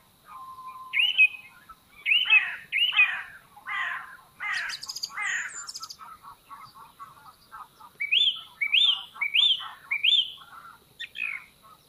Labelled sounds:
Song Thrush (Turdus philomelos)
- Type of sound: song